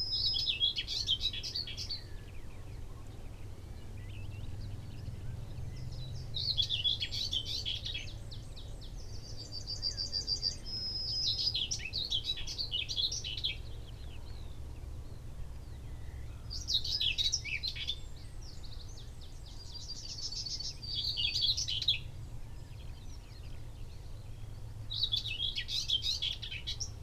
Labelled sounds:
Common Chiffchaff (Phylloscopus collybita)